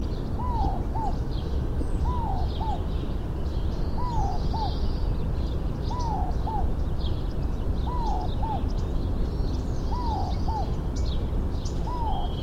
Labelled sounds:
Inca Dove (Columbina inca)
- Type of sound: song
- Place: Mx, Distrito Federal, Lomas de Bezares, Calle Colina, Mexico
- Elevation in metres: 2400
- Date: 2016-03-13 07:00